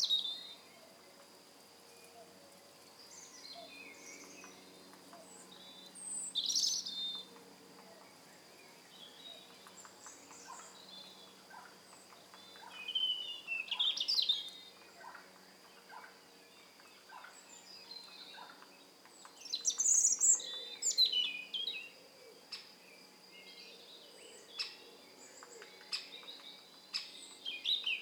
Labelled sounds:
European Robin (Erithacus rubecula)
- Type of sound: song